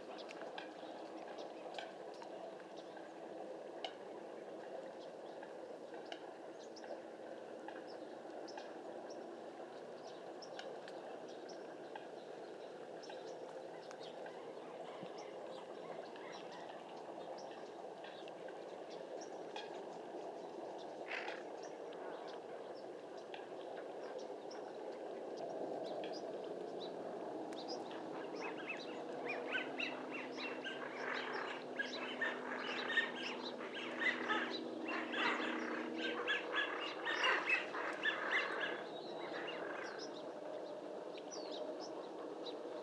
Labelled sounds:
American Wigeon (Mareca americana)
- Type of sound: call